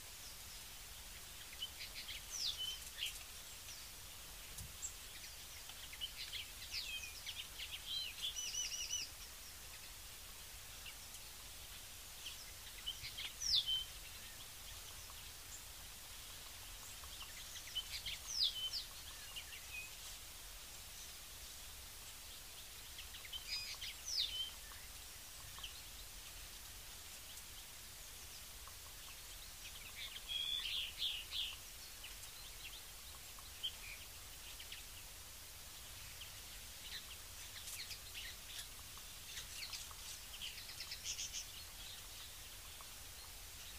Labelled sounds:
Common Linnet (Linaria cannabina)